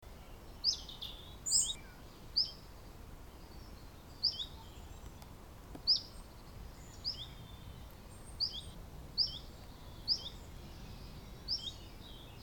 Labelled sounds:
Common Chiffchaff (Phylloscopus collybita)
- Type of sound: 'sweeoo' call, call
- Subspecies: collybita
- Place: Malvern Hills District, Worcestershire, England, United Kingdom
- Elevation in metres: 200
- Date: 2017-04-17 12:30
- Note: Pair both giving the 'sweeoo' call